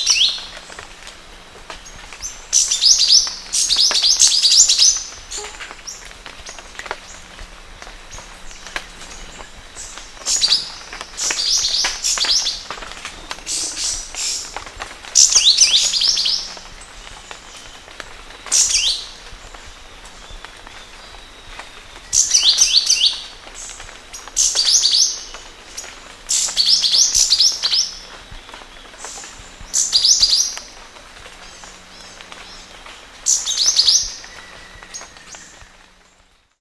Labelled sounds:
Black-faced Grosbeak (Caryothraustes poliogaster)
- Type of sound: call